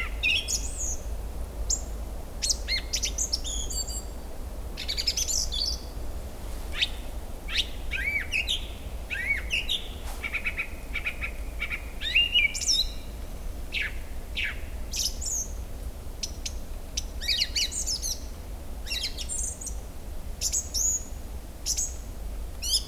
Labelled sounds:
Song Thrush (Turdus philomelos)
- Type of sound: song